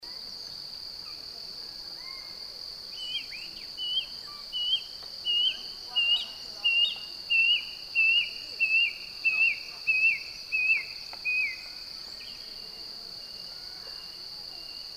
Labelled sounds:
Brush Cuckoo (Cacomantis variolosus)
- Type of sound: song
- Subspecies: oreophilus
- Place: Kama Village nr Mt Hagen Enga province, Papua New Guinea
- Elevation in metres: 1500
- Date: 2009-08-07 09:30